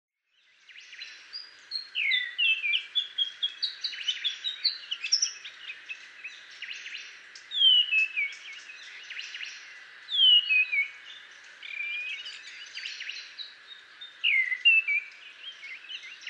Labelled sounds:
Spotted Ground Thrush (Geokichla guttata)